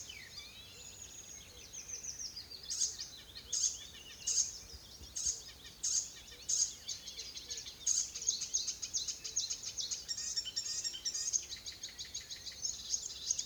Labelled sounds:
Icterine Warbler (Hippolais icterina)
- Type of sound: song